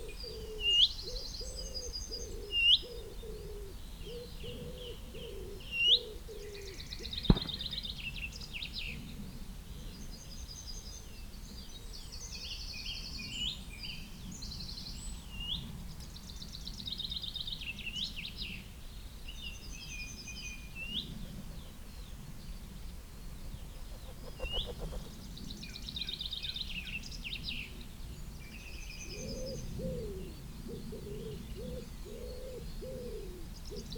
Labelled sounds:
Willow Warbler (Phylloscopus trochilus)
- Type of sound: call